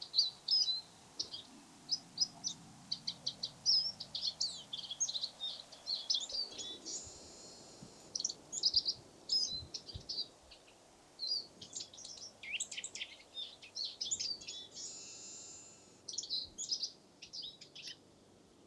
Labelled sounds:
Eurasian Siskin (Spinus spinus)
- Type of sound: song